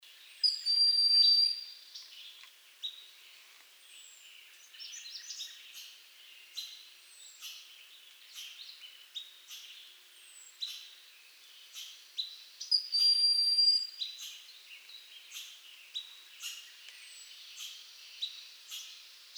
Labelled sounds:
Broad-winged Hawk (Buteo platypterus)
- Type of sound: call
- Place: Heather-Dina Provincial Park, near Mackenzie, British Columbia, Canada
- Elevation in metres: 700
- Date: 2014-06-21 04:58
- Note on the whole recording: 3rd recording of this individual